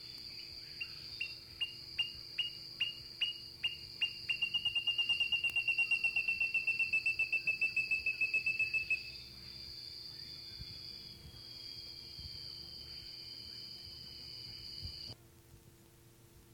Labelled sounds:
Kadavu Fantail (Rhipidura personata)
- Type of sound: song
- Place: Vunisea-Namara Rd., Fiji
- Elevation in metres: 50